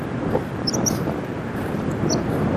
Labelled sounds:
White-rumped Sandpiper (Calidris fuscicollis)
- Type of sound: call
- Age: adult
- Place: Mostardas, Rio Grande do Sul, Brazil
- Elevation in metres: 10
- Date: 2021-11-10 9:16